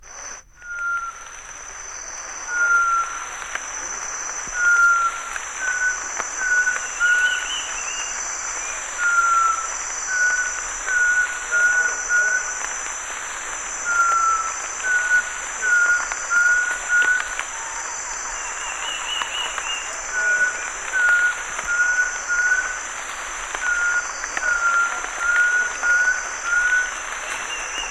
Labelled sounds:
Tawny-faced Quail (Rhynchortyx cinctus)
- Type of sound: song
- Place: Darien Cana, Panama
- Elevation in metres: 600
- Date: 1995-04-15
- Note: ID certainty 100%. (Archiv. tape 28 side B track 17 seq. A)